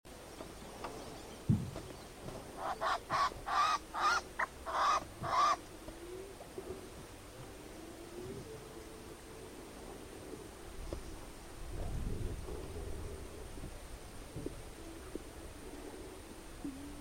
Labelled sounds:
Sakalava Rail (Zapornia olivieri)
- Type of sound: alarm call
- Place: Lake Kinkony, Mitsinjo, Mahajanga, Madagascar
- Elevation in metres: 10
- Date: 2015-12-15 17:30
- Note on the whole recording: The bird was near a nest in the curious bamboo-like Phragmites reeds, and giving anxiety calls as the naked boatman and a guide from the Asity group were near it